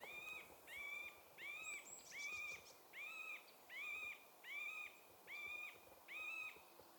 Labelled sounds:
Middle Spotted Woodpecker (Dendrocoptes medius)
- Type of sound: song
- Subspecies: medius
- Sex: male
- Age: adult
- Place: Noordlaren, Haren, Groningen, Netherlands
- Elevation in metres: 10
- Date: 2023-02-09 09:30